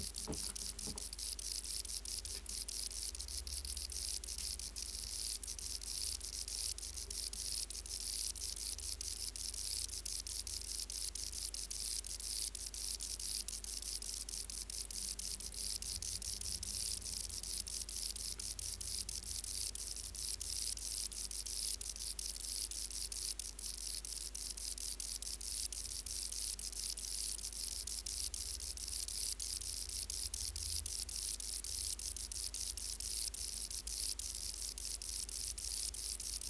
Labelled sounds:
Chorthippus karelini
- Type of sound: courtship song